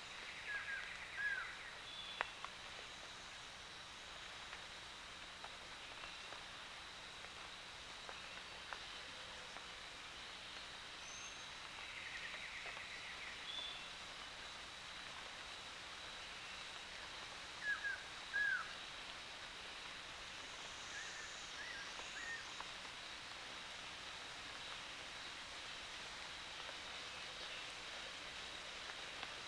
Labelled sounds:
Collared Trogon (Trogon collaris)
- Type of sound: song